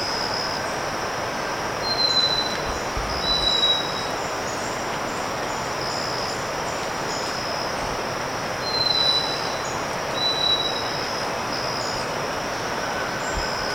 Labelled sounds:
Southern Nightingale-Wren (Microcerculus marginatus)
- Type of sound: song